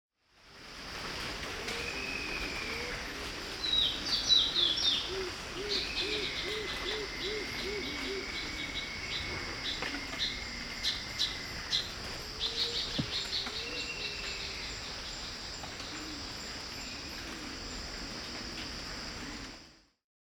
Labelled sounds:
Yellow-bellied Longbill (Toxorhamphus novaeguineae)
- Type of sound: call, song
- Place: near Malagufuk, Klasow Valley, Sorong, Papua Barat, Indonesia
- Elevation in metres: 100
- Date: 2019-08-27 08:00